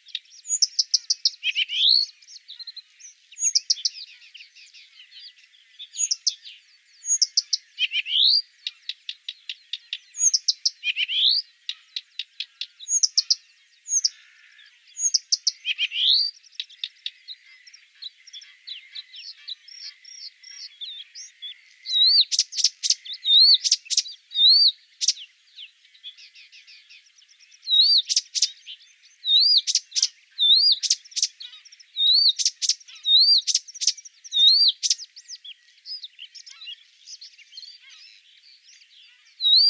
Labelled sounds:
Blyth's Reed Warbler (Acrocephalus dumetorum)
- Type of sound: song